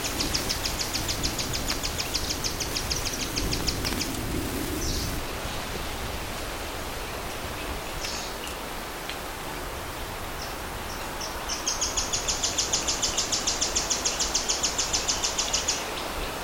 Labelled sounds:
Velvet-fronted Nuthatch (Sitta frontalis)
- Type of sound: song
- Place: Horton Plains, Sri Lanka
- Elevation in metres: 2100
- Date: 2014-12-13 08:00
- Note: While still foggy up at the top